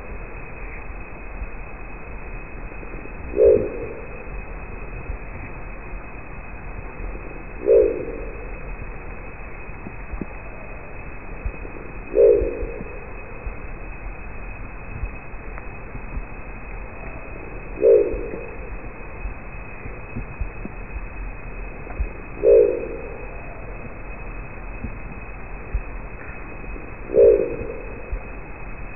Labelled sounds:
Crested Owl (Lophostrix cristata)
- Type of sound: call